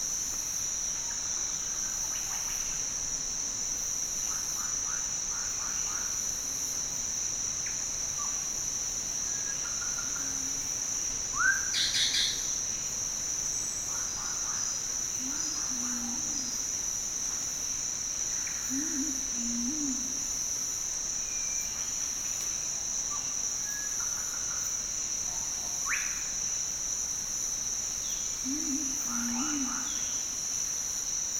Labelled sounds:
Tagula Shrikethrush (Colluricincla discolor)
- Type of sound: song